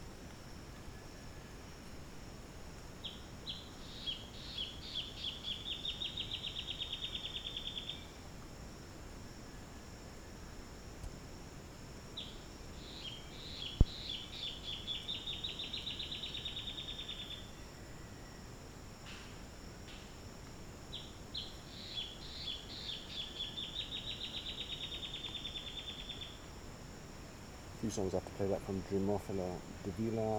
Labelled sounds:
Striated Antbird (Drymophila devillei)
- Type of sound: song